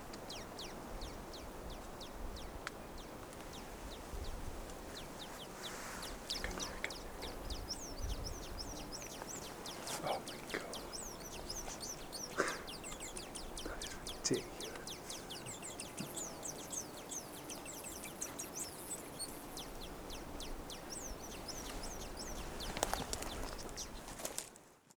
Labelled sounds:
Wine-throated Hummingbird (Selasphorus ellioti)